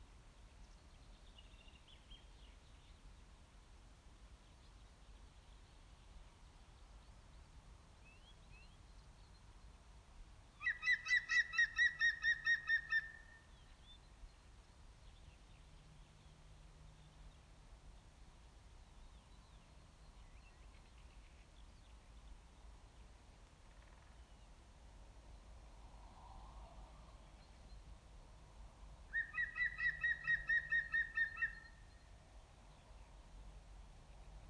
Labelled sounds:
European Green Woodpecker (Picus viridis)